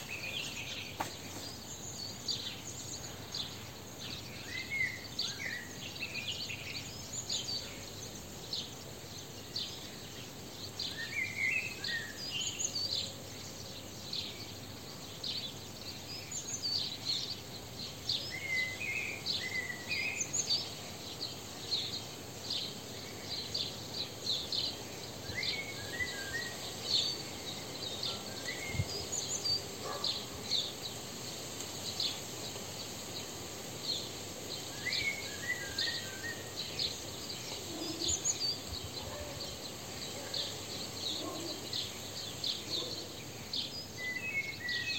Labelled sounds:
Coal Tit (Periparus ater)